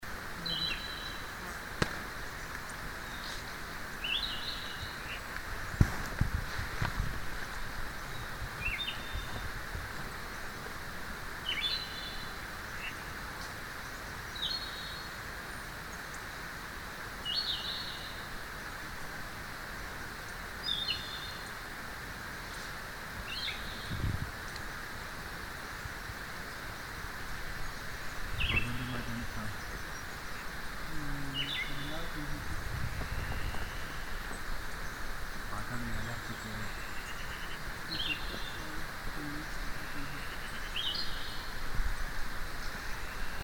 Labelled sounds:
Andean Solitaire (Myadestes ralloides)
- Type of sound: song
- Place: Laguna El Ramo, Miraflores, Boyacá, Colombia
- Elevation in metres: 2000
- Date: 2015-10-20 12:24